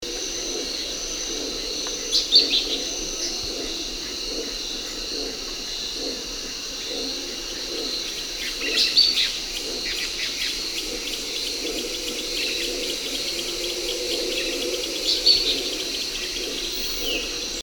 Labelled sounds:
Wedge-billed Woodcreeper (Glyphorynchus spirurus)
- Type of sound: call, song
- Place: Bella Flor, Nicolas Suarez, Pando Department, Bolivia
- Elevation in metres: 220
- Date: 2019-08-30 08:35
- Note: The bird has a Xenops bill but looks like a Wedge-billed Woodcreeper tail